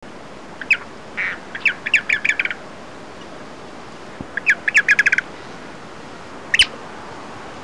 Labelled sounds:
Many-colored Rush Tyrant (Tachuris rubrigastra)
- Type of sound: song
- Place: Huacarpay lake and wetlands - Cusco, Peru
- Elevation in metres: 3080
- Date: 2008-07-29 07:00